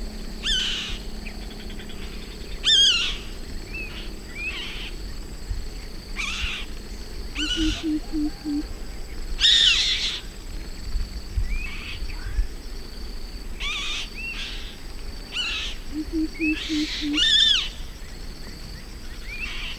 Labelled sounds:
Black-winged Kite (Elanus caeruleus)
- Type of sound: alarm call